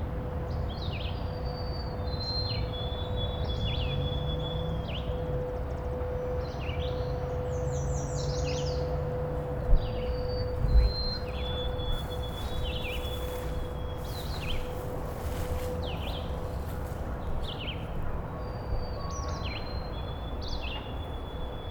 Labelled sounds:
White-throated Sparrow (Zonotrichia albicollis)
- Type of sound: song